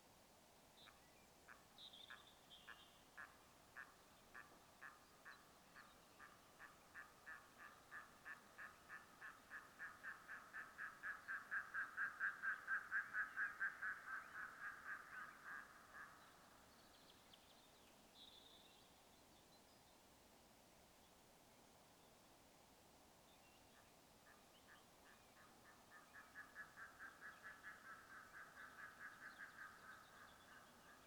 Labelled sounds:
Red-throated Loon (Gavia stellata)
- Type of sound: flight call